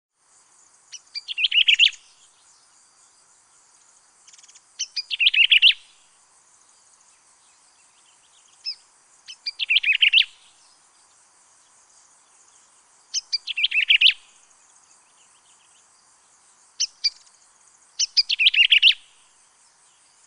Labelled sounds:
Whistling Cisticola (Cisticola lateralis)
- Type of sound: song
- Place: Tujering, Gambia
- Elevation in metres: 20
- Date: 2018-06-28 16:30